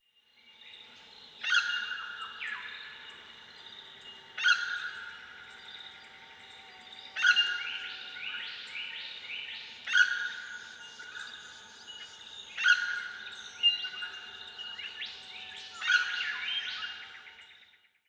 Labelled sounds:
Noisy Friarbird (Philemon corniculatus)
- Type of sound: call
- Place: Dharug National Park (near Gunderman), New South Wales, Australia
- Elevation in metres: 220
- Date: 2013-11-23 08:30
- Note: Short call